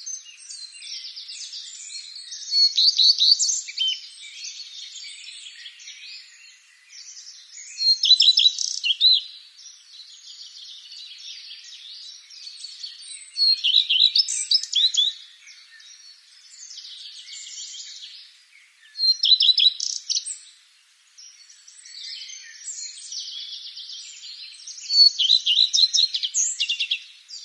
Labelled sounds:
Common Redstart (Phoenicurus phoenicurus)